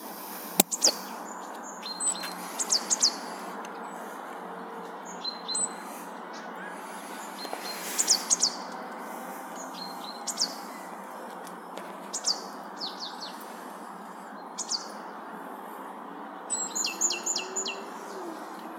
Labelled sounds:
Marsh Tit (Poecile palustris)
- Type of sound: call
- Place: Bobingen / Schwettinger -in Bayern, Germany
- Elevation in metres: 516
- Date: 2018-10-13